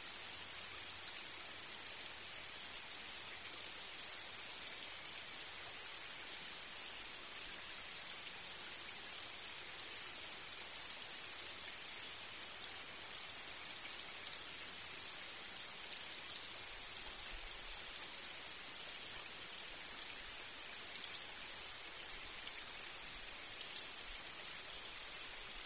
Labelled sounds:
Yellow-legged Thrush (Turdus flavipes)
- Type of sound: call
- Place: Tijuca National Park - RJ, Brazil
- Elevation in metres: 650
- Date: 2010-05-22 11:20